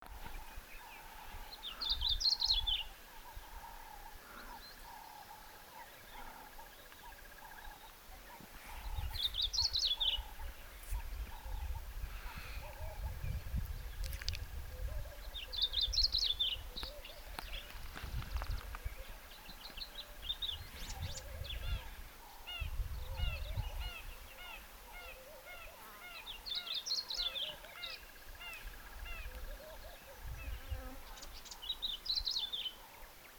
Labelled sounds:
Yellow-bellied Eremomela (Eremomela icteropygialis)
- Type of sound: call
- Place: Biddulphsberg, Senekal, Free State, South Africa
- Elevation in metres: 1600
- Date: 2019-09-11 08:30